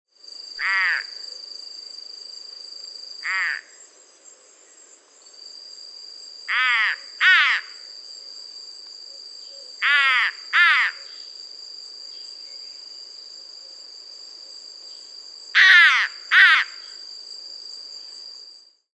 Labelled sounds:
Broad-billed Roller (Eurystomus glaucurus)
- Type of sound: call
- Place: Lukusuzi NP, Eastern province, Zambia
- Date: 2017-12-07 17:30